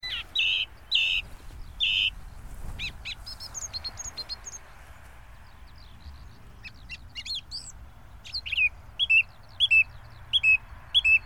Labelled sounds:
Song Thrush (Turdus philomelos)
- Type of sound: song
- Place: Chanonry Point, Highland, Scotland, United Kingdom
- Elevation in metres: 0
- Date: 2021-05-15 16:00